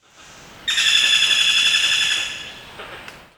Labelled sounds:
Common Flameback (Dinopium javanense)